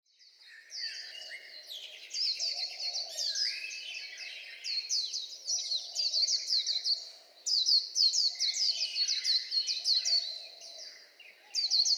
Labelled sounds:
Swinhoe's White-eye (Zosterops simplex)
- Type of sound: dawn song
- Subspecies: simplex
- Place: Tianlin Community, Shanghai, China
- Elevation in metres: 10
- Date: 2022-04-26 05:00